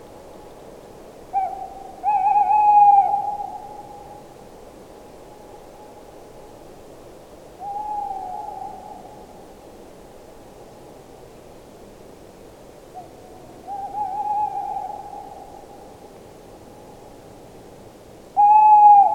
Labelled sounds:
Tawny Owl (Strix aluco)